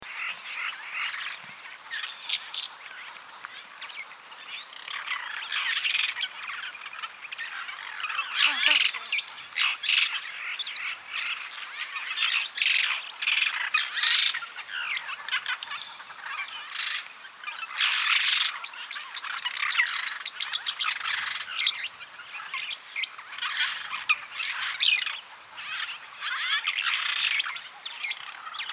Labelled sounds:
Ashy Starling (Lamprotornis unicolor)
- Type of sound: song
- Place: Tarangire National Park, Tanzania
- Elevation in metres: 1200
- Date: 2017-10-29 11:33